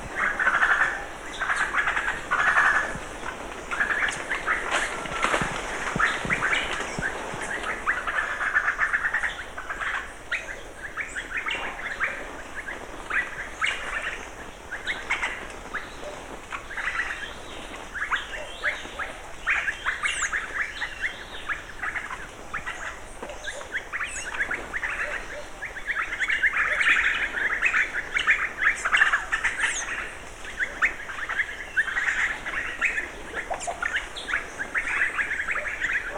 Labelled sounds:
Crested Oropendola (Psarocolius decumanus)